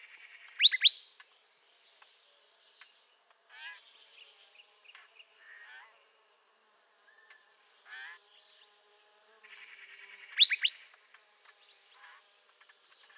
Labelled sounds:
Curve-billed Thrasher (Toxostoma curvirostre)
- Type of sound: call